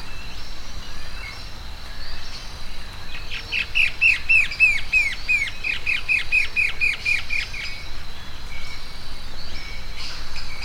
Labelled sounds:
Silvery-flanked Antwren (Myrmotherula luctuosa)
- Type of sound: song